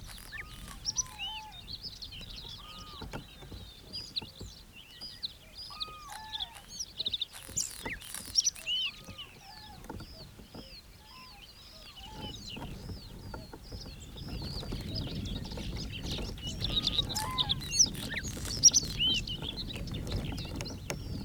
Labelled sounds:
Bluethroat (Luscinia svecica)
- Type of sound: song